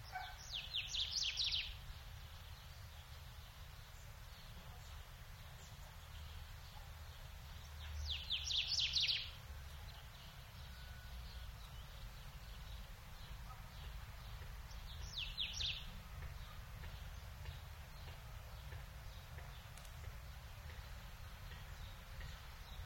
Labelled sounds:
House Bunting (Emberiza sahari)
- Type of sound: song